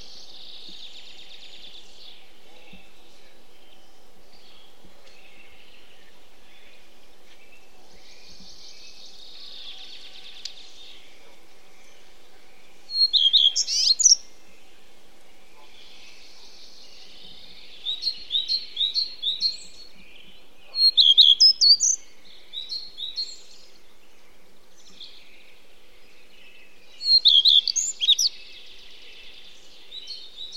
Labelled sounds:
Common Redstart (Phoenicurus phoenicurus)